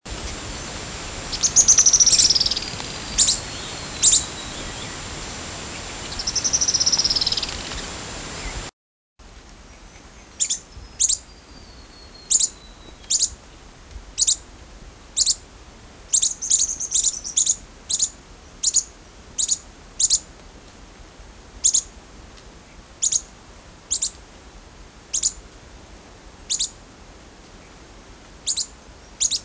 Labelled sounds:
Pallid Spinetail (Cranioleuca pallida)
- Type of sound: call, song
- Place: Itatiaia National Park. Agulhas Negras road, Brazil
- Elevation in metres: 2100
- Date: 1997-11-06 10:15
- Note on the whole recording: montane forest - natural and after playback